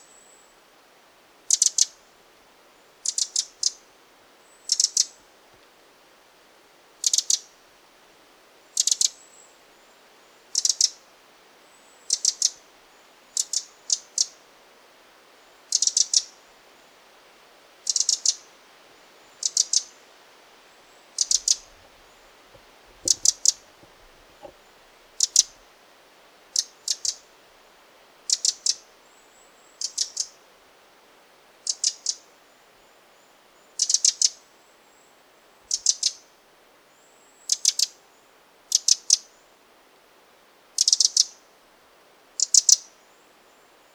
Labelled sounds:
Eurasian Wren (Troglodytes troglodytes)